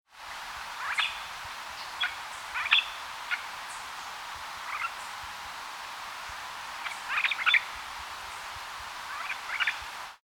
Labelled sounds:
Scaly-naped Amazon (Amazona mercenarius)
- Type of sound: call
- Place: R.N. Rio Blanco, Caldas, Colombia
- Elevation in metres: 2600
- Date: 2009-12-30 07:30